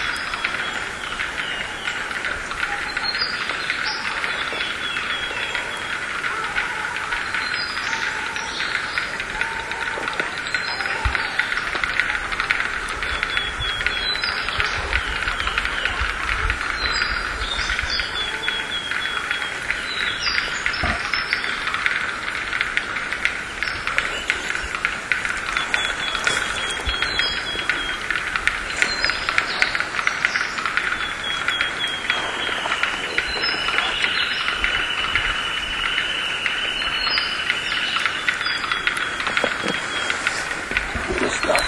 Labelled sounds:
Black-billed Capercaillie (Tetrao urogalloides)
- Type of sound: km east of Ulaan Bator ? lekking